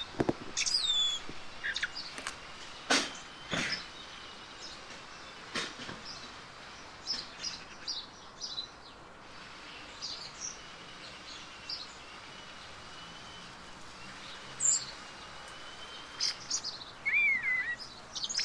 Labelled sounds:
Common Blackbird (Turdus merula)
- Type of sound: subsong